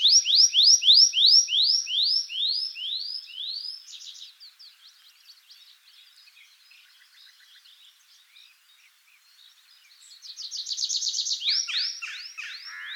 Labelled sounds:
Tree Pipit (Anthus trivialis)
- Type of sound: song